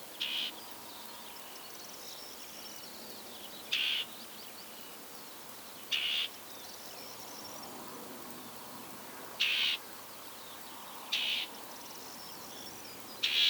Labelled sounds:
Common Whitethroat (Curruca communis)
- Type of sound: alarm call
- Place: Davron, Yvelines, Île-de-France, France
- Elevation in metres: 110
- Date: 2020-04-09 07:00